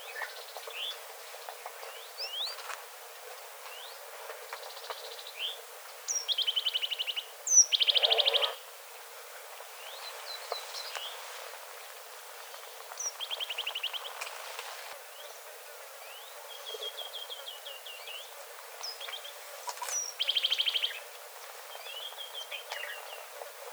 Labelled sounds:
White-naped Tit (Machlolophus nuchalis)
- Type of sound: song